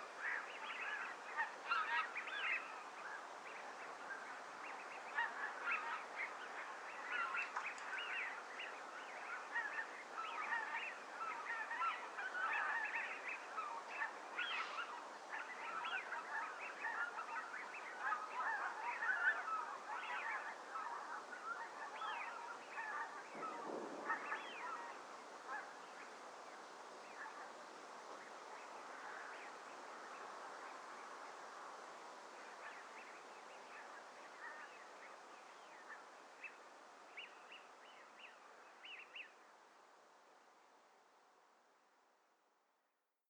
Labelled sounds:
Eurasian Wigeon (Mareca penelope)
- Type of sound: flight call